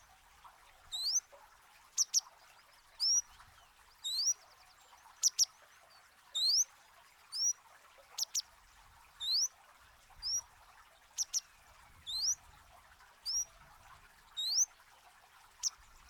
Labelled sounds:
Grey Wagtail (Motacilla cinerea)
- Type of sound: call